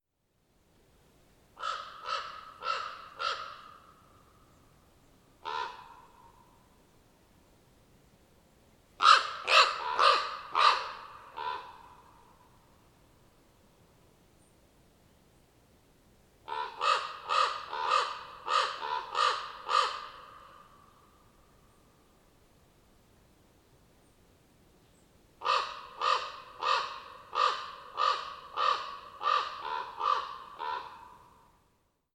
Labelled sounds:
Northern Raven (Corvus corax)
- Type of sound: call, flight call
- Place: Degersjön, Umeå Municipality, Västerbottens län, Sweden
- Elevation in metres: 50
- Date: 2020-07-31 08:00